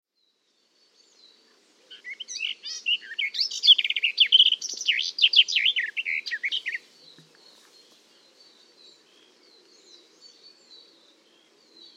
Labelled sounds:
Garden Warbler (Sylvia borin)
- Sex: male
- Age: adult
- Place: Embalse da Fervenza, Brandomil, Zas, Galicia, Spain
- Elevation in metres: 280
- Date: 2023-06-11 11:00
- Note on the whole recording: Probably the same than XC809359